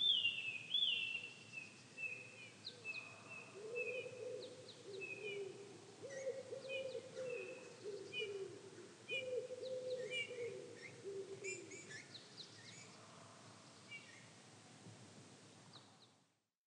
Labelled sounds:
Eurasian Bullfinch (Pyrrhula pyrrhula)
- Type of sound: song